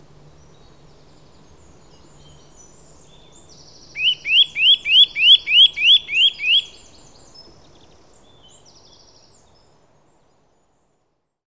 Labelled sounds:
Eurasian Nuthatch (Sitta europaea)
- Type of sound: song